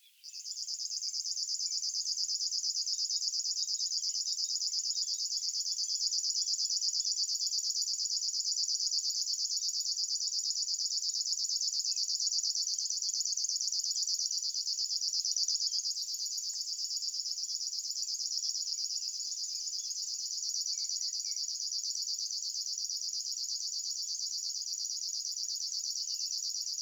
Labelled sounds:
River Warbler (Locustella fluviatilis)
- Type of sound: song